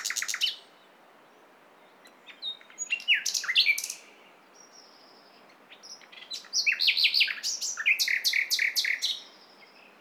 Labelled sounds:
Common Nightingale (Luscinia megarhynchos)
- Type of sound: song